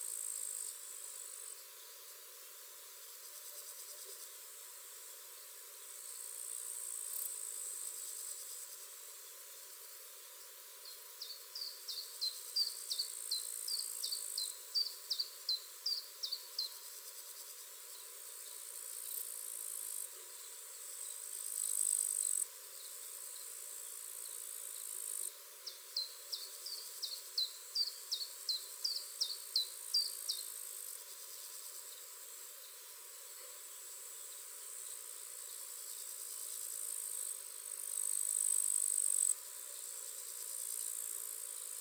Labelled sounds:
Common Chiffchaff (Phylloscopus collybita)
- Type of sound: song